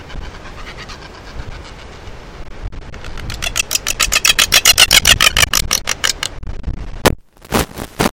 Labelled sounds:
Red-footed Booby (Sula sula)
- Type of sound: flight call
- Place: Tromelin Island, France
- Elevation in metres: 10
- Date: 2013-04-20 07:00
- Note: Calls of an adult arriving at nest